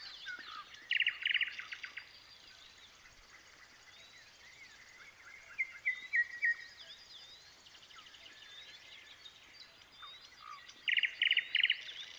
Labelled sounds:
Thrush Nightingale (Luscinia luscinia)
- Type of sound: song